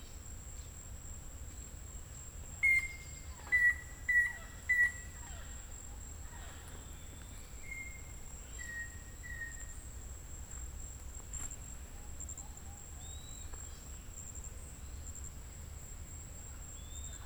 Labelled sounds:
Black-faced Antthrush (Formicarius analis)
- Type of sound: song